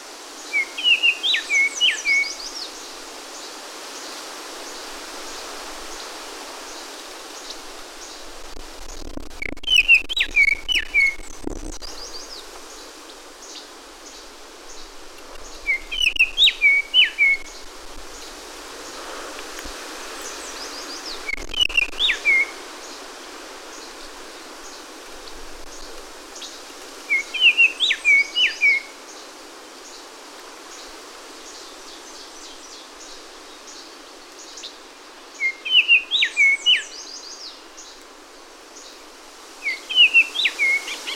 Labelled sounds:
Baltimore Oriole (Icterus galbula)
- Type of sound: jumbled song and calls